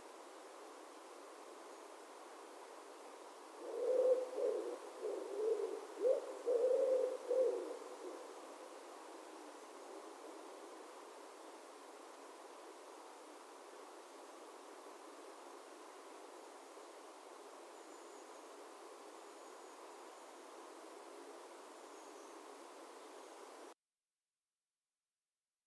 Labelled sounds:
Common Wood Pigeon (Columba palumbus)
- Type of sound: song